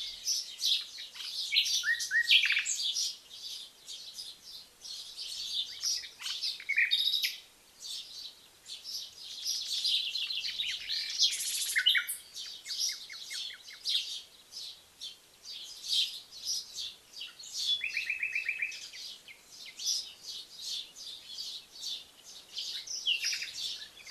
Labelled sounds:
House Sparrow (Passer domesticus)